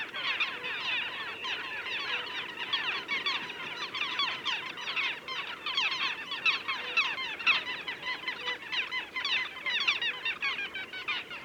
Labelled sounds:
Little Gull (Hydrocoloeus minutus)
- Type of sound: call